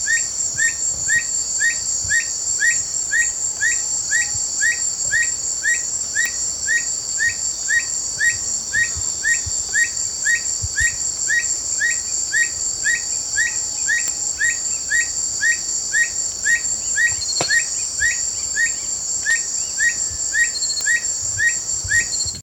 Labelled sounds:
Black Bushbird (Neoctantes niger)
- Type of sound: song